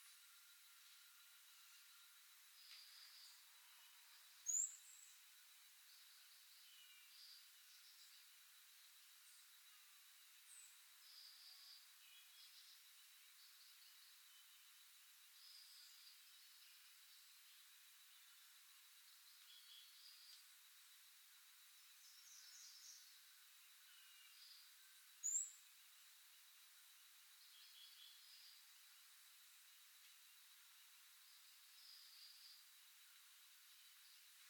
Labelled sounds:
Orange-breasted Fruiteater (Pipreola jucunda)
- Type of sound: call